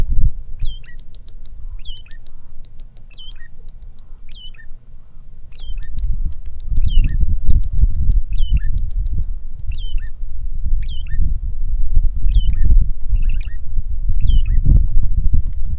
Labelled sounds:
Loggerhead Shrike (Lanius ludovicianus)
- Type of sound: song
- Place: Piute Ponds, Los Angeles County, California, United States
- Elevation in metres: 700
- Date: 2016-01-02 15:15
- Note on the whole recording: Recorded at a range of about 8 meters out the window of a parked car. Tapping by a ladder-backed woodpecker is also audible. The woodpecker and the shrike were in the same tree roughly 3 meters from each other. Conditions were somewhat windy and the sounds of wind are audible on the recording. Habitat: wetland in the Mojave Desert with a lot of water and desert scrub. Equipment: Sony PCM-M10 and a Sennheiser ME67. Modifications to the file: cropped